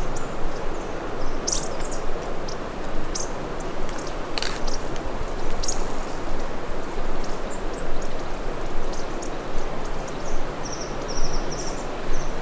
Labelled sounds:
American Bushtit (Psaltriparus minimus)